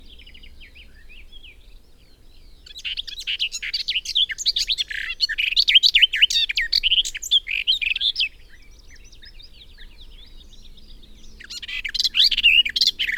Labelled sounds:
Garden Warbler (Sylvia borin)
- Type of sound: song
- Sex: male
- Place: Ryedale District (near Helperthorpe), North Yorkshire, England, United Kingdom
- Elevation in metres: 80
- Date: 2011-05-21 06:25